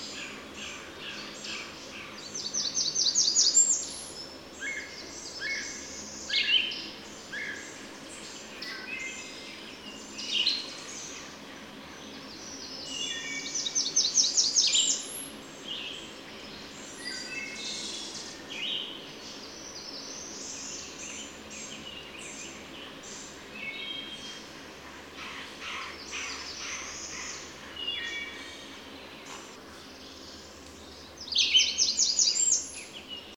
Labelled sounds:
Blackburnian Warbler (Setophaga fusca)
- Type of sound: song